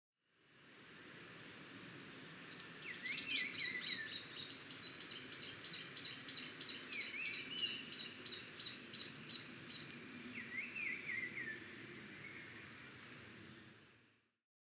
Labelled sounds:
Pied Puffbird (Notharchus tectus)
- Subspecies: subtectus